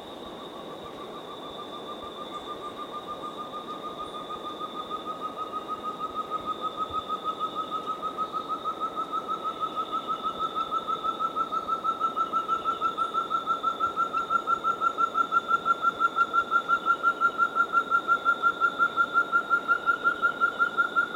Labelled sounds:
Schwartz's Antthrush (Chamaeza turdina)
- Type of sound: song